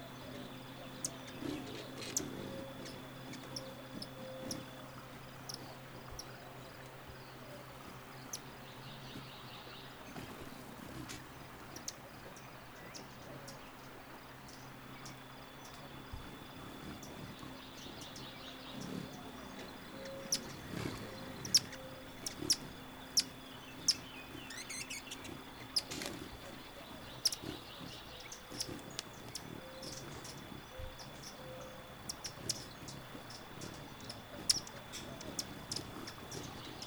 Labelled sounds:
Rivoli's Hummingbird (Eugenes fulgens)
- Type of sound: call